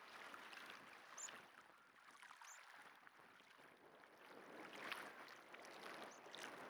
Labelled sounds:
European Rock Pipit (Anthus petrosus)
- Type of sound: call
- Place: Nowy Dwór Gdański County, Pomeranian Voivodeship, Poland
- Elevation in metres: 0
- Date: 2023-09-20 09:00